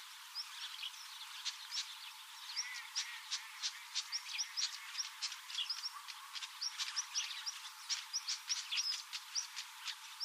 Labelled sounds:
European Stonechat (Saxicola rubicola)